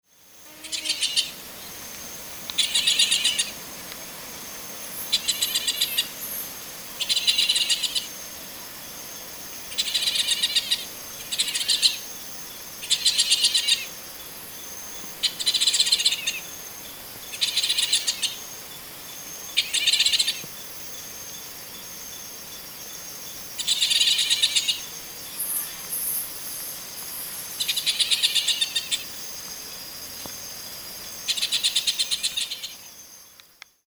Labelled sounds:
Ochre-marked Parakeet (Pyrrhura cruentata)
- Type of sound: chamado
- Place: Matinha boa perto de Poções, Brazil
- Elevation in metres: 920
- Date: 2018-02-26 17:30
- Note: Filhotes dentro do ninho